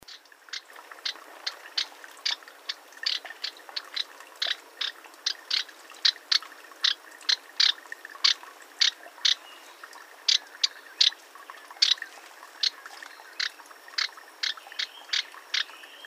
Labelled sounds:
Azara's Spinetail (Synallaxis azarae)
- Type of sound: call
- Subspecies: azarae
- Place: ACP Abra Patricia-Alto Nieva, San Martín, Peru
- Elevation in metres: 1950
- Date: 2009-12-18 09:30
- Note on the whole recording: calls from a juvenile bird